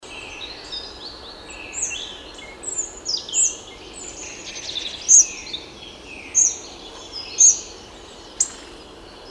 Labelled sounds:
Hawfinch (Coccothraustes coccothraustes)
- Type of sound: call, song
- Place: Enschede, Enschede, Overijssel, Netherlands
- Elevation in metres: 50
- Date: 2019-03-23 06:56